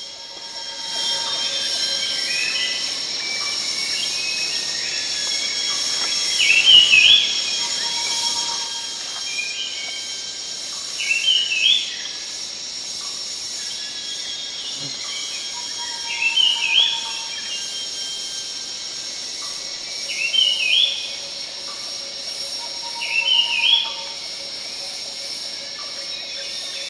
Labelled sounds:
White-chested Babbler (Pellorneum rostratum)
- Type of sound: call